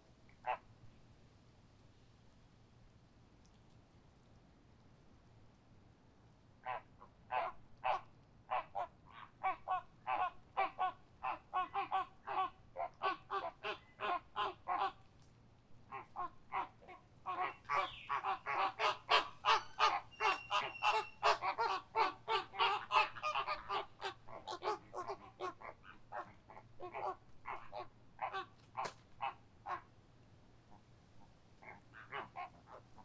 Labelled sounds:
American Flamingo (Phoenicopterus ruber)
- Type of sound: call